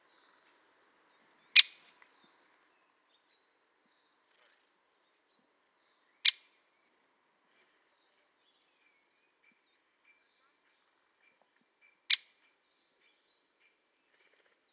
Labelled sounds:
Great Spotted Woodpecker (Dendrocopos major)
- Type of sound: call
- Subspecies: parroti
- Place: Quenza, Corse-du-Sud, Corse, France
- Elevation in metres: 1200
- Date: 2019-04-06 07:00